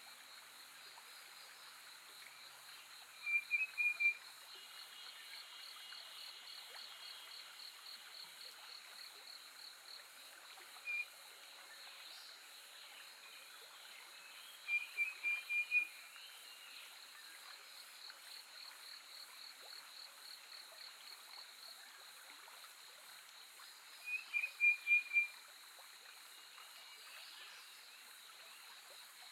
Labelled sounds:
Rufous-capped Babbler (Cyanoderma ruficeps)
- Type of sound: song